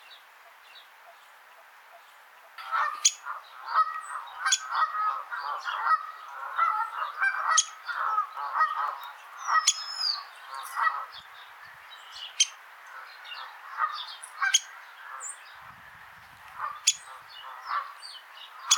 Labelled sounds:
Downy Woodpecker (Dryobates pubescens)
- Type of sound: call
- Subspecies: fumidus
- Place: Swan Lake, Victoria, Vancouver Island, BC, Canada
- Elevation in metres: 10
- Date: 2022-01-08 14:30